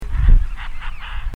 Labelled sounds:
Eurasian Wigeon (Mareca penelope)
- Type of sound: flight call
- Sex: female
- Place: Great Britain, Rutland, England, United Kingdom
- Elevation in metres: 90
- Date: 2020-01-23 14:00
- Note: Flight calls by female(s) when flushed by walkers